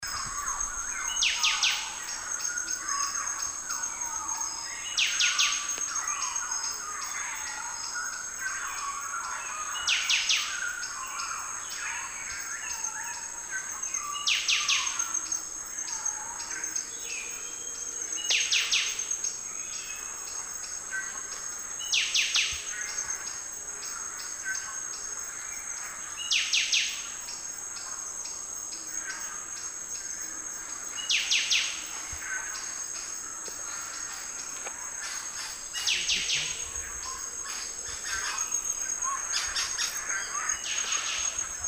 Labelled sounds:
Sooty Thicket Fantail (Rhipidura threnothorax)
- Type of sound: song
- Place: Kiunga-Tabubil road, km 17, Western Province, Indonesia
- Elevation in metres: 200
- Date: 2009-08-14